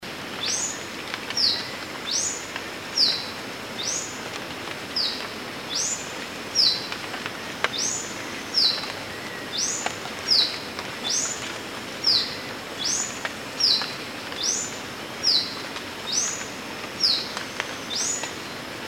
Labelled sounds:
Yellow-throated Bush Tanager (Chlorospingus flavigularis)
- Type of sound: dawn song
- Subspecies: flavigularis
- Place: Zamora-Chinchipe: Zamora, Ecuador
- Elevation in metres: 1040
- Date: 2018-04-23 06:02
- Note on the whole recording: Second cut at 06:09 hrs. Humid forest